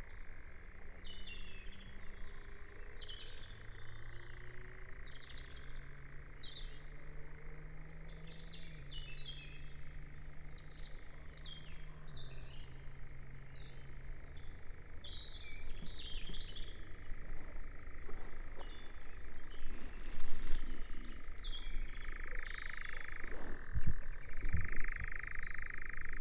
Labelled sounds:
European Nightjar (Caprimulgus europaeus)
- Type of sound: song